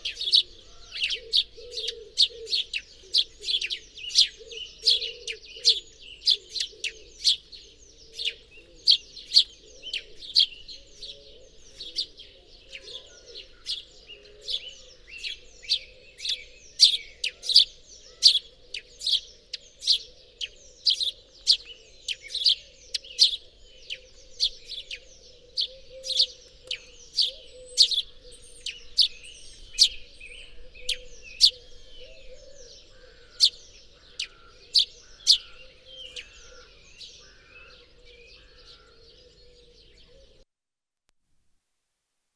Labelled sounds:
Eurasian Tree Sparrow (Passer montanus)
- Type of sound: call